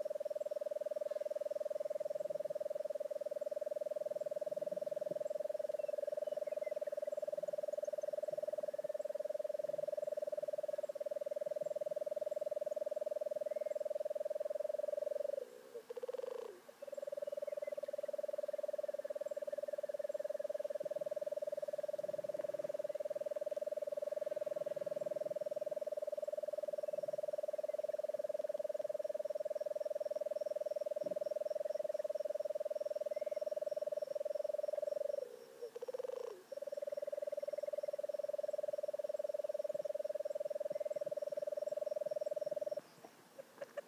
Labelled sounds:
Lesser Nighthawk (Chordeiles acutipennis)